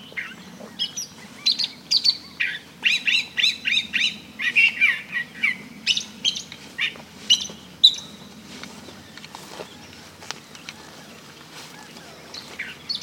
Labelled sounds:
California Thrasher (Toxostoma redivivum)
- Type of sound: song